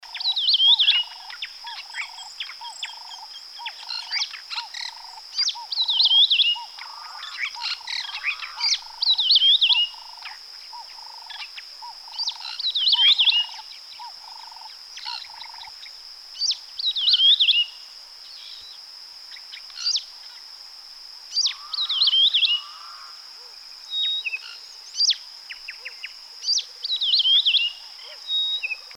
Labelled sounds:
Ashy Cisticola (Cisticola cinereolus)
- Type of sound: song
- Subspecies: schillingsi
- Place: Shaba National Reserve, Kenya
- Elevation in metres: 800
- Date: 2018-11-15 07:03
- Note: on top of bush